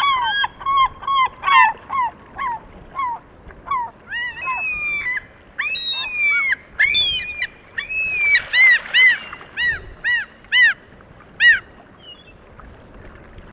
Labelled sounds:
Glaucous Gull (Larus hyperboreus)
- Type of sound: call